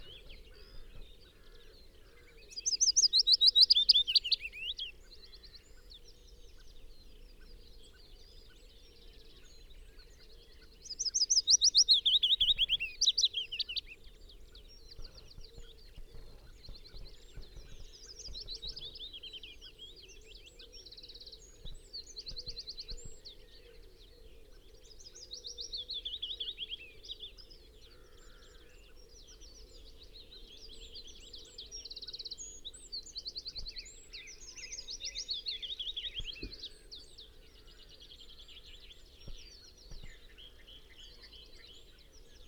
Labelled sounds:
Willow Warbler (Phylloscopus trochilus)
- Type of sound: song
- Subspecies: trochilus
- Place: Ryedale District, (near Helperthorpe), North Yorkshire, England, United Kingdom
- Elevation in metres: 80
- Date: 2020-05-21 06:36